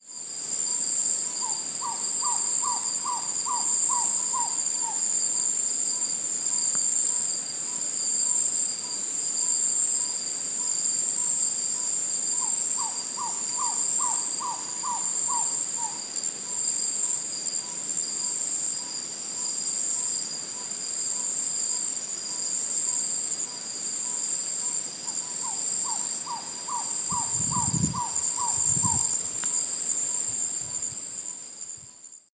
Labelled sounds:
African Barred Owlet (Glaucidium capense)
- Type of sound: call
- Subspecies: scheffleri
- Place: Malindi, Kilifi County, Kenya
- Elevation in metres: 100
- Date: 2017-08-28 19:35
- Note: Birds located in patch of Cyanometra-Brachylaena forest off the Malindi road. Recording captures one bird. Amplified and filtered. iPhone 5S